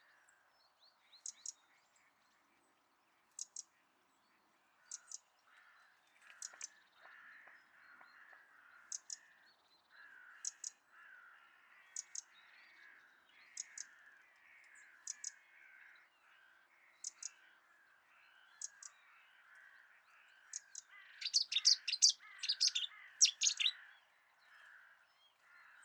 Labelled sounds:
Cetti's Warbler (Cettia cetti)